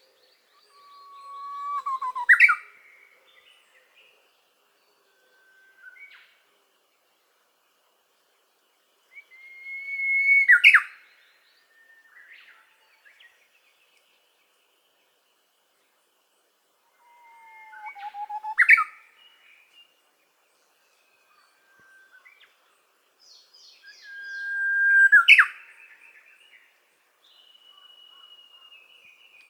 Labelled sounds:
Japanese Bush Warbler (Horornis diphone)
- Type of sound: song